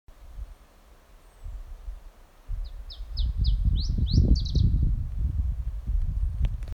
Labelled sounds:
Iberian Chiffchaff (Phylloscopus ibericus)
- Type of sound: song
- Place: Fulufjällsgården (near Mörkret), Älvdalen Municipality, Dalarnas län, Sweden
- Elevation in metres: 550
- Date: 2019-06-30 12:30